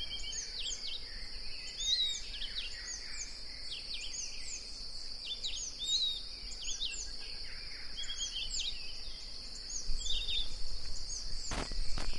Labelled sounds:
Piratic Flycatcher (Legatus leucophaius)
- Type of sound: song